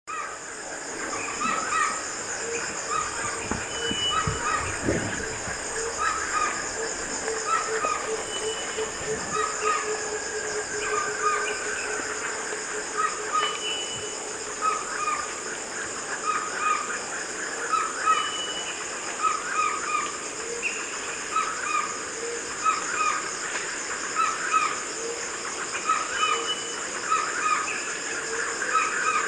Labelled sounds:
Latham's Francolin (Peliperdix lathami)
- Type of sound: song
- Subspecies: lathami
- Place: feeder road to Sushen Forest, Ghana
- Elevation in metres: 135
- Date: 2016-01-17 09:41
- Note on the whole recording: From deep sindie forest at a guestimated 150 m distance